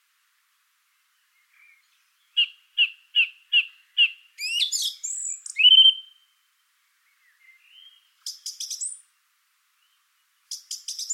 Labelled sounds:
Song Thrush (Turdus philomelos)
- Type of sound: song